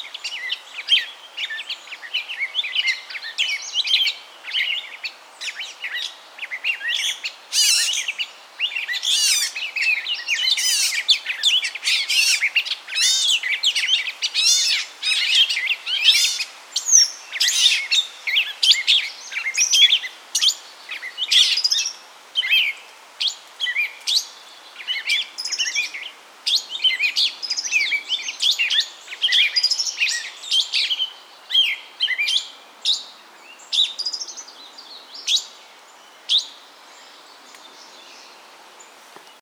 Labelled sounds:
Grey Catbird (Dumetella carolinensis)
- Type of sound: song